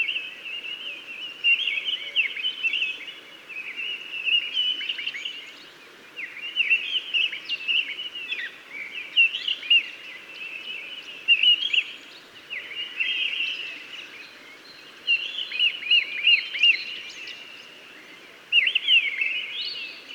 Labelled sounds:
Mistle Thrush (Turdus viscivorus)